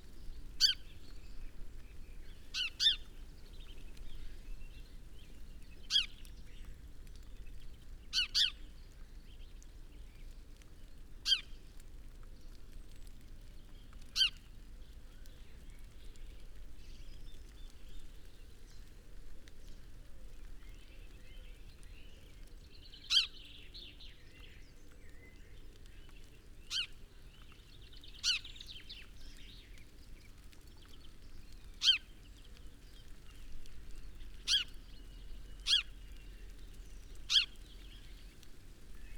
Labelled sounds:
Eurasian Tree Sparrow (Passer montanus)
- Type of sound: call